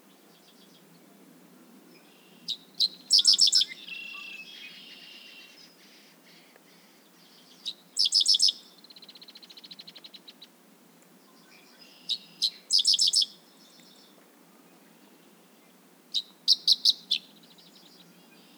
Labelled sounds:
Dickcissel (Spiza americana)
- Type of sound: song